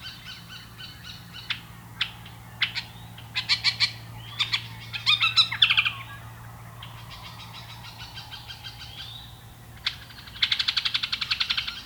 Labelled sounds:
Purple-gaped Honeyeater (Lichenostomus cratitius)